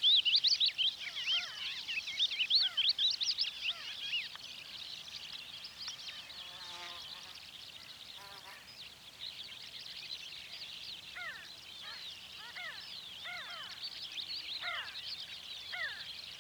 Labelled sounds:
Pin-tailed Sandgrouse (Pterocles alchata)
- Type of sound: flight call